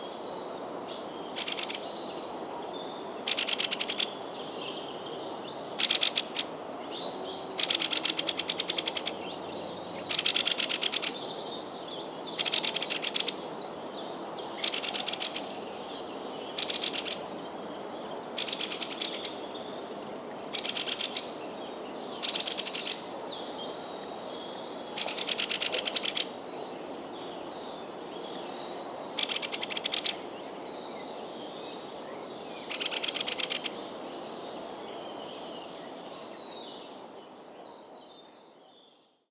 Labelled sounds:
Mistle Thrush (Turdus viscivorus)
- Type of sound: alarm call